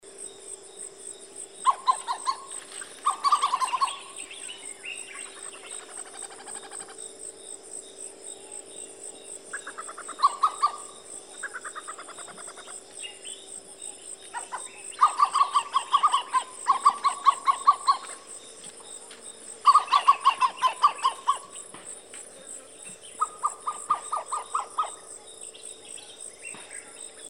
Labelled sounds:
Western Plantain-eater (Crinifer piscator)
- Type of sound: call
- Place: Folonzo, Cascades, Burkina Faso
- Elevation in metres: 280
- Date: 2012-12-06 15:30
- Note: A little group (3-4)